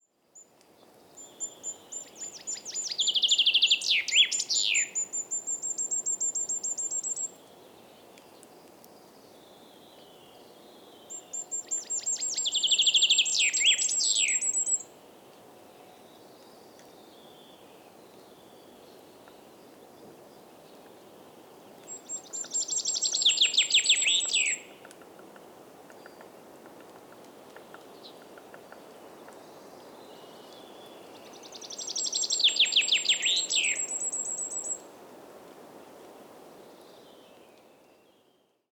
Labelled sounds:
Common Firecrest (Regulus ignicapilla)
- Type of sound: song
- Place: Gmina Wyry (near Wyry), mikołowski, śląskie, Poland
- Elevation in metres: 260
- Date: 2021-04-26 17:00
- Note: Coniferous forest, ME 66, Tascam DR-100 MK III